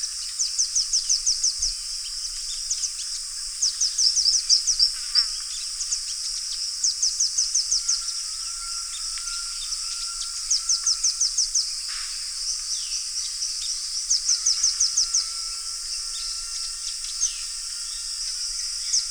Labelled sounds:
Inambari Gnatcatcher (Polioptila attenboroughi)